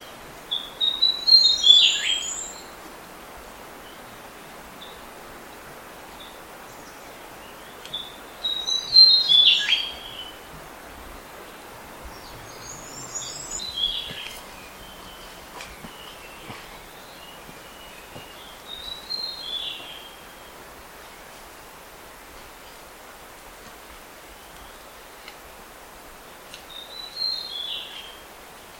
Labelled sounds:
Rufous-tailed Fantail (Rhipidura phoenicura)
- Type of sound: song
- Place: Gunung Gede National Park, Java, Indonesia
- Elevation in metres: 1800
- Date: 2014-09-30 15:00